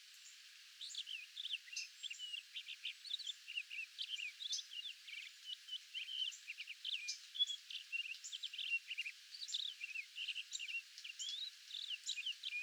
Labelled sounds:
Townsend's Solitaire (Myadestes townsendi)
- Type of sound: song